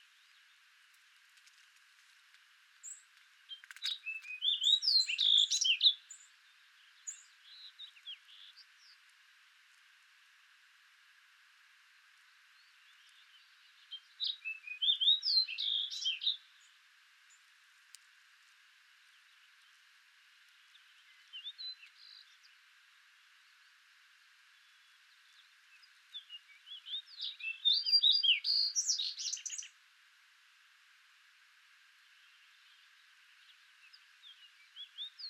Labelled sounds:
Slate-colored Fox Sparrow (Passerella schistacea)